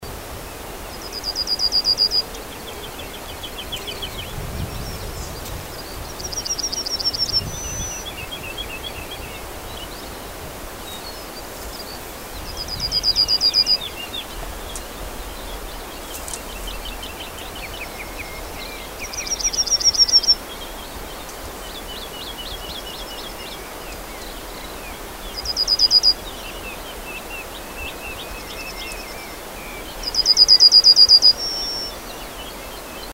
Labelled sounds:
Yellowhammer (Emberiza citrinella)
- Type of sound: song
- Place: Plateau de Beille, Pech, Midi-Pyrenees, France
- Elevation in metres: 1800
- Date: 2011-05-15
- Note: Singing from a bush in an alpine meadow, great bird, first one seen since I was a child 30+ years ago